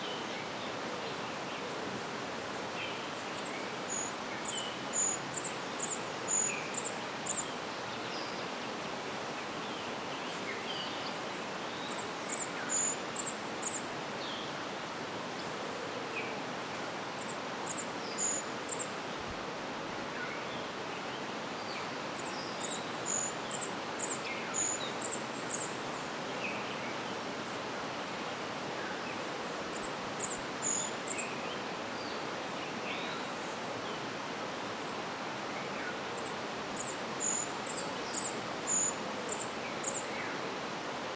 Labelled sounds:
Puerto Rican Spindalis (Spindalis portoricensis)
- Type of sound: song